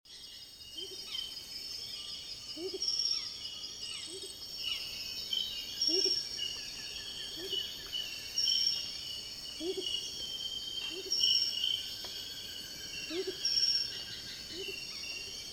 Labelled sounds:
Amazonian Motmot (Momotus momota)